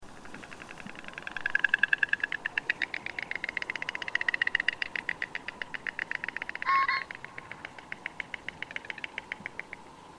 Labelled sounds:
White Stork (Ciconia ciconia)
- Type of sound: Bill clapping
- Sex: female, male
- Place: Trzebicz, Lubuskie Voivodeship, Poland
- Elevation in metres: 20
- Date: 2014-04-06 15:00